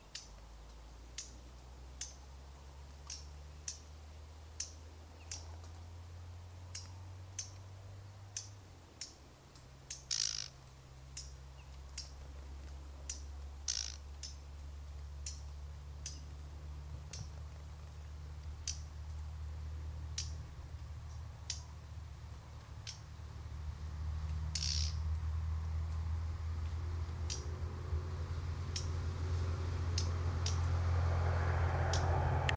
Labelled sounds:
Blyth's Reed Warbler (Acrocephalus dumetorum)
- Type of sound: alarm call